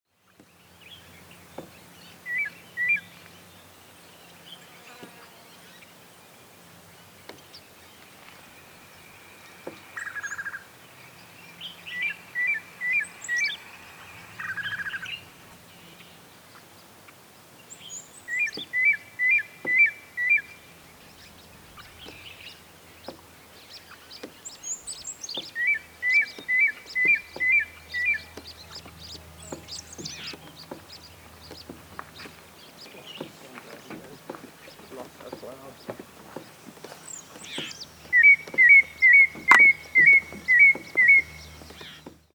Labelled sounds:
Bare-eyed Thrush (Turdus tephronotus)
- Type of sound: call, song
- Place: Tsavo West National Park, Kenya
- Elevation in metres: 650
- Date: 2017-04-03 09:30
- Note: All my recordings of this species on this location/time are the same bird